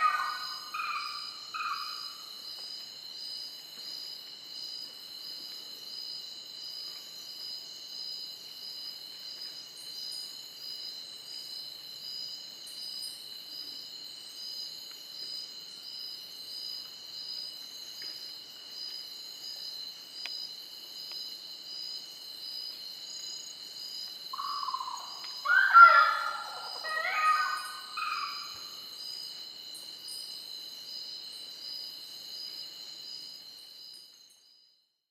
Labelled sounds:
Orange-footed Scrubfowl (Megapodius reinwardt)
- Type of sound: song